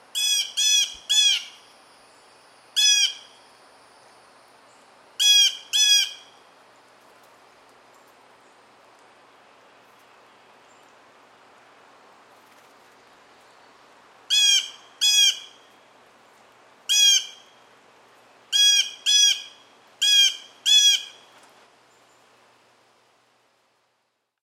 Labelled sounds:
Blue Jay (Cyanocitta cristata)
- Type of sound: song
- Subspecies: cristata
- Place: Skidaway Island, Chatham County, GA USA, United States
- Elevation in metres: 4
- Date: 2015-05-25 10:00
- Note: This is a clear recording of a single bird of this abundant local species